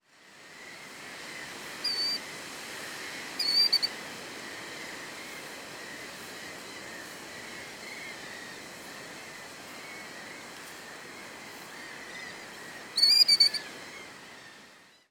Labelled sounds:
Killdeer (Charadrius vociferus)
- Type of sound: alarm call, call
- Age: adult
- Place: Humedal Rio Lluta, Chile
- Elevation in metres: 10
- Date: 2023-11-28 08:30
- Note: ZOOM0003_Tr1 - Chorlo griton.wav